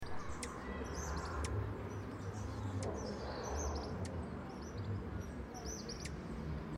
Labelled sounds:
Antillean Crested Hummingbird (Orthorhyncus cristatus)
- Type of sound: call
- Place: Durants, Saint James, Barbados
- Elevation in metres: 30
- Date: 2019-08-31 17:30